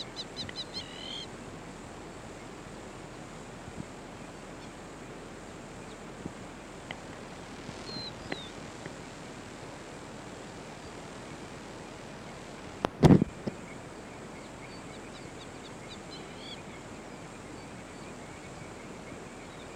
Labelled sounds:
Black-winged Lapwing (Vanellus melanopterus)
- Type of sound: song